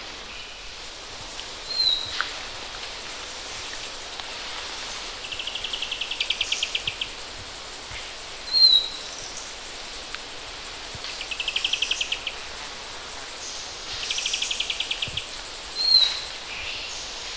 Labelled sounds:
Peruvian Antpitta (Grallaricula peruviana)
- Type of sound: song
- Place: San Isidro lodge, Napo, Ecuador
- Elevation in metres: 1800
- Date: 2006-02-21 16:00
- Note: ID certainty 100%. (Archiv. tape 194 side A track 39 seq. A)